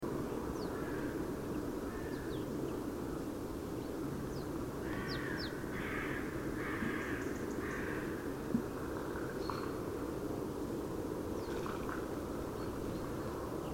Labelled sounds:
Carrion Crow (Corvus corone)
- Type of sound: call
- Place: Joyeux, Ain, Auvergne-Rhône-Alpes, France
- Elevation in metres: 280
- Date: 2018-12-15 09:30